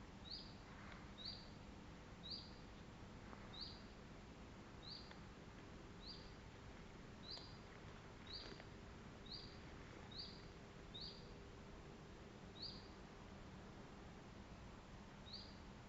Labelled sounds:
Common Chiffchaff (Phylloscopus collybita)
- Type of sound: call